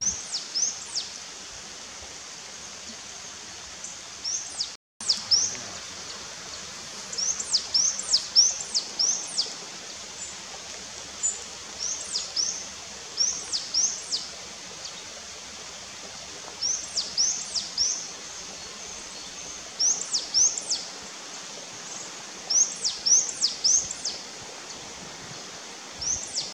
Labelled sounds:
Coal Tit (Periparus ater)
- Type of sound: song
- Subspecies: ledouci
- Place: Bouafrane, Jijel Province, Algeria
- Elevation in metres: 950
- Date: 2018-04-25 14:21